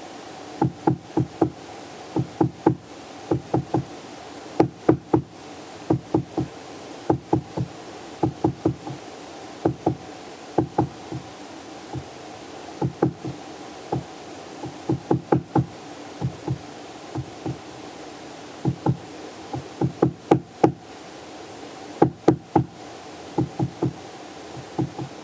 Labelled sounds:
Black Woodpecker (Dryocopus martius)
- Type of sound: drumming